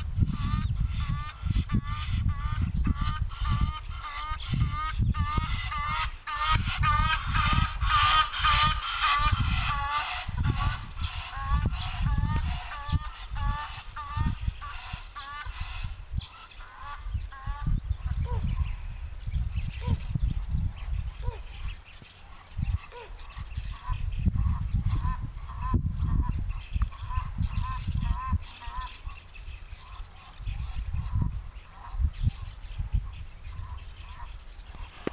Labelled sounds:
Red-knobbed Coot (Fulica cristata)
- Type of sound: imitation